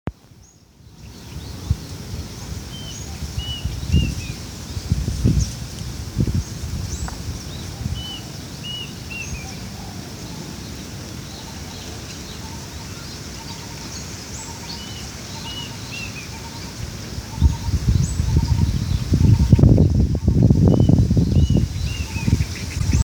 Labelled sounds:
Plaintive Cuckoo (Cacomantis merulinus)
- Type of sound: song
- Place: Tambon Sai Ma, Amphoe Mueang Nonthaburi, Chang Wat Nonthaburi, Thailand
- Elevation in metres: 10
- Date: 2017-12-17 7:30
- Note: short 4 syllables song